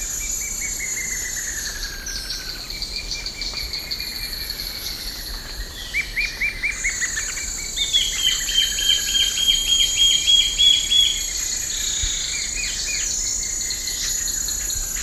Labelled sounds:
Rufous-breasted Leaftosser (Sclerurus scansor)
- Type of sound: song